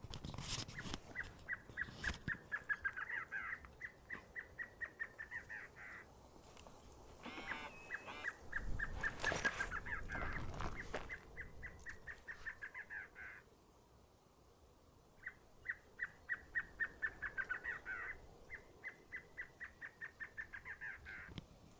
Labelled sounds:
Silvery-cheeked Antshrike (Sakesphorus cristatus)
- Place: Araripe, Ceará, Brazil
- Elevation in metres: 650
- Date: 2021-01-11 16:00